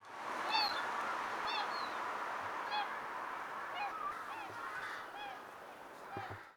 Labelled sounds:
Tundra Swan (Cygnus columbianus)
- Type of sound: flight call
- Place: Tartu, Tartu City, Tartu maakond, Estonia
- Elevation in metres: 70
- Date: 2022-10-02 18:00
- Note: HPF LPF, intervals cut